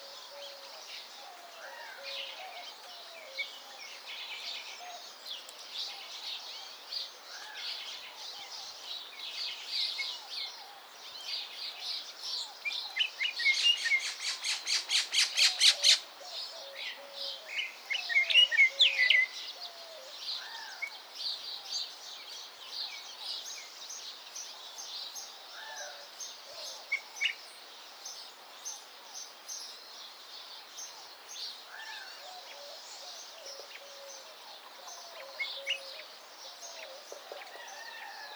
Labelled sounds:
Scott's Oriole (Icterus parisorum)
- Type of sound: song